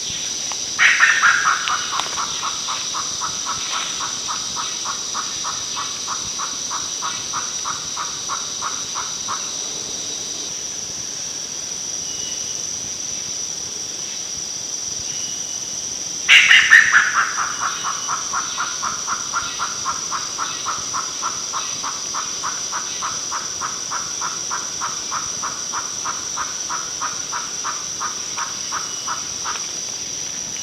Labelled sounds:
Malayan Peacock-Pheasant (Polyplectron malacense)
- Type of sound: call